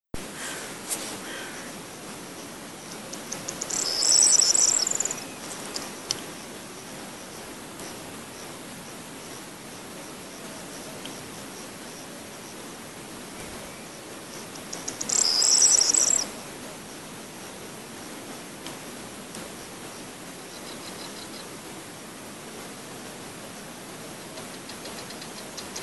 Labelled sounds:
Corn Bunting (Emberiza calandra)
- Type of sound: call, song
- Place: Ramat Menashe (near Midrakh Oz), Yizrael, North District, Israel
- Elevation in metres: 160
- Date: 2014-04-15 17:30
- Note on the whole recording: There is another bird with a different call but might be of the same species, for example in time 0:28. The location is a grass-covered hillside